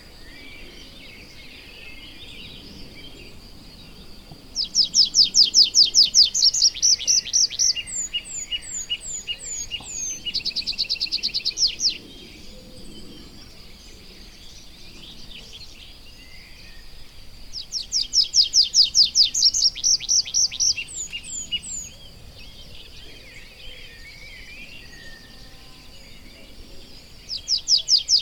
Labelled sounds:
Tree Pipit (Anthus trivialis)
- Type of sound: song